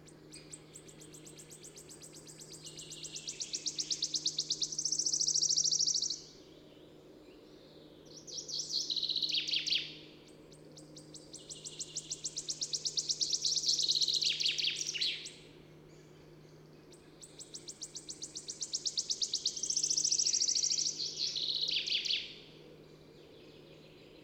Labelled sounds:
Wood Warbler (Phylloscopus sibilatrix)
- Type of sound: song